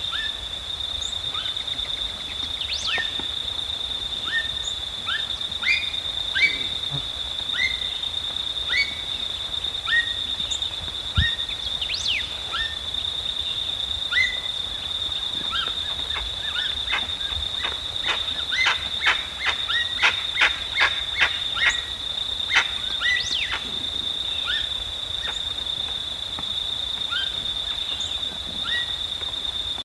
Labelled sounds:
Yungas Guan (Penelope bridgesi)
- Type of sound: call
- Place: Salta: Quebrada de la Horqueta 1, Argentina
- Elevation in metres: 1000
- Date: 2019-02-14 08:20
- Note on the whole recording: Mostly juvenile calling, adult at end of recording